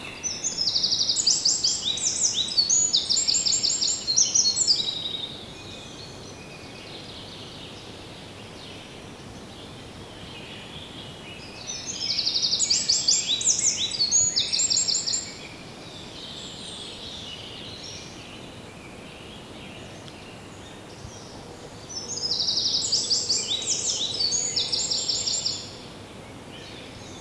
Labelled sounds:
Eurasian Wren (Troglodytes troglodytes)
- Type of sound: song
- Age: adult
- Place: Rampe, Valga Rural Municipality, Valga County, Estonia
- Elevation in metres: 70
- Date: 2024-04-01 10:30